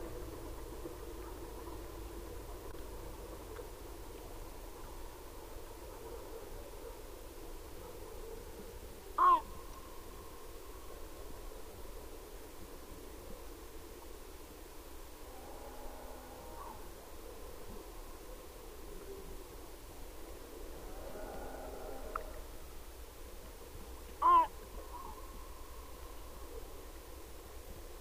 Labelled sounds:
Eurasian Bittern (Botaurus stellaris)
- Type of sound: call